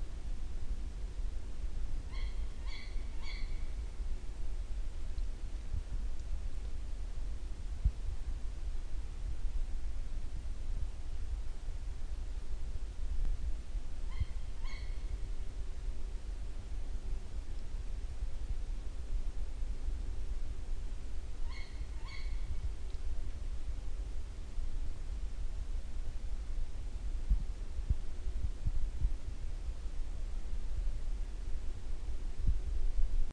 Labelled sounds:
Tawny Owl (Strix aluco)
- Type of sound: call